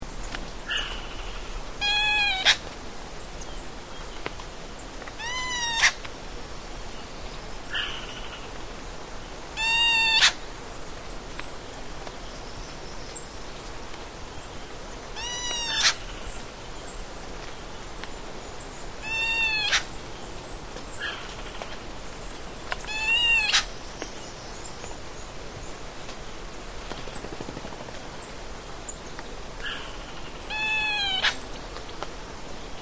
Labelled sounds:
Strong-billed Woodcreeper (Xiphocolaptes promeropirhynchus)
- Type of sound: alarm call
- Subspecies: lineatocephalus
- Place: Chojña Khota, first lower camp; near Inquisivi, La Paz, Bolivia
- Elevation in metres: 3100
- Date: 1993-12-07 7:30